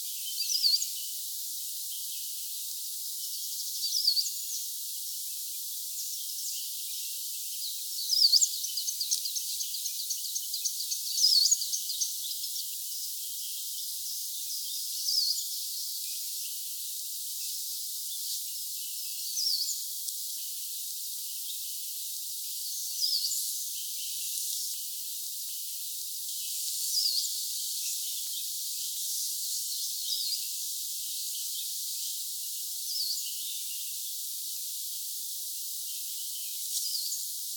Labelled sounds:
Streaky Seedeater (Crithagra striolata)
- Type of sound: call
- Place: Arusha, Arusha, Arusha Region, Tanzania
- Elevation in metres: 1500
- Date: 2018-06-09 07:30